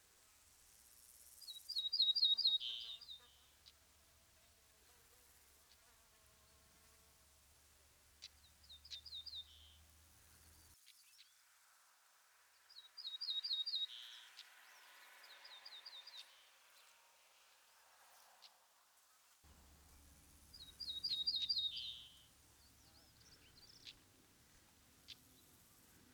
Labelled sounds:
Ortolan Bunting (Emberiza hortulana)
- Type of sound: song
- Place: Latrás, Caldearenas, Huesca, Aragón, Spain
- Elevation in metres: 750
- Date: 2017-06-11 09:30